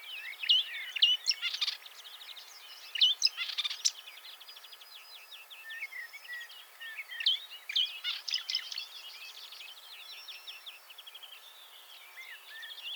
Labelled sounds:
Marsh Warbler (Acrocephalus palustris)